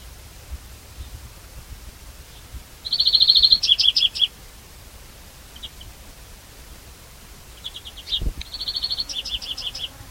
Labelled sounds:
European Greenfinch (Chloris chloris)
- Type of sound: song